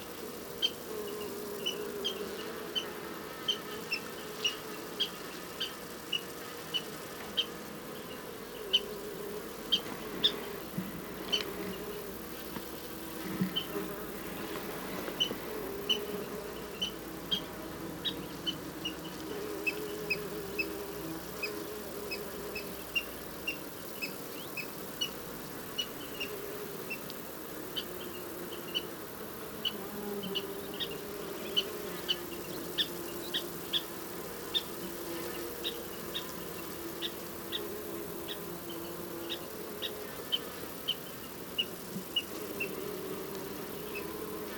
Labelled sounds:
Water Rail (Rallus aquaticus)
- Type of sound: call